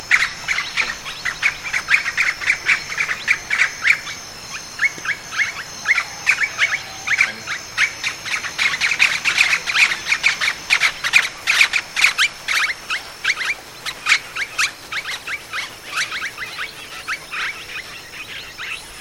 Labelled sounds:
Russet-backed Oropendola (Psarocolius angustifrons)
- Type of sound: call
- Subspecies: alfredi
- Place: Waqanki Lodge, Peru
- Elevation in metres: 1000
- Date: 2014-05-18 14:30
- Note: From a large group in a tree before they all took off